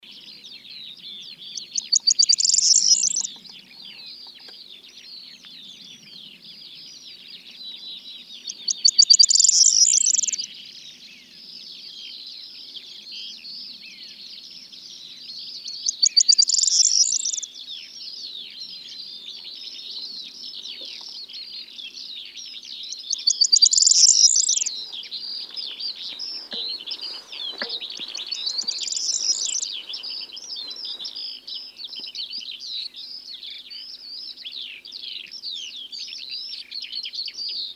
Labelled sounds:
Corn Bunting (Emberiza calandra)
- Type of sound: song
- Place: Salives, Côte-d'Or, Bourgogne, France
- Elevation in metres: 420
- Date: 2012-06-17 07:30